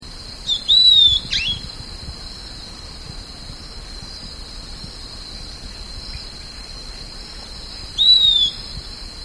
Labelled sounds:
Southern Beardless Tyrannulet (Camptostoma obsoletum)
- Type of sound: call
- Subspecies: bolivianum
- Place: Río Itacua, Santa Cruz, Bolivia
- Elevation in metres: 850
- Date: 1998-07-23 7:55
- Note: At 900 m